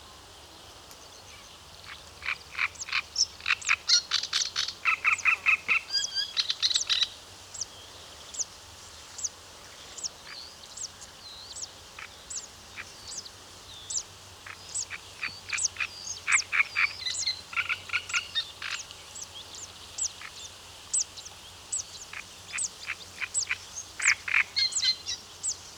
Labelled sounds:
Great Reed Warbler (Acrocephalus arundinaceus)
- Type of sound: song
- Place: Doñana National Park (near Almonte), Huelva, Andalucía, Spain
- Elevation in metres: 0
- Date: 2018-05-07 11:00